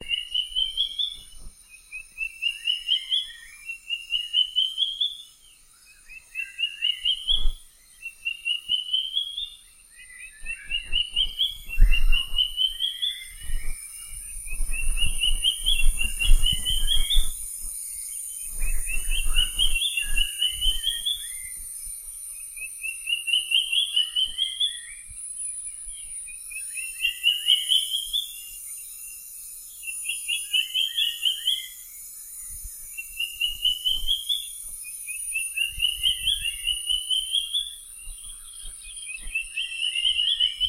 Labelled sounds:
Square-tailed Drongo-Cuckoo (Surniculus lugubris)
- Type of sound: song
- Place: Kaeng Krachan National Park, Ban Krang, KM 15-18, Phetchaburi, Thailand
- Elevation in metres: 320
- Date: 2013-04-30 11:30